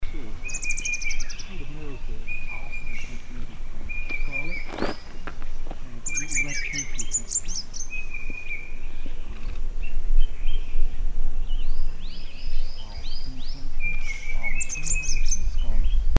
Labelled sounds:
Crimson Sunbird (Aethopyga siparaja)
- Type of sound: call
- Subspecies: labecula
- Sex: male
- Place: Digboi Oilfields, Assam, India
- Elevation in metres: 240
- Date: 2011-04-09 09:00
- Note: Subspecies based on range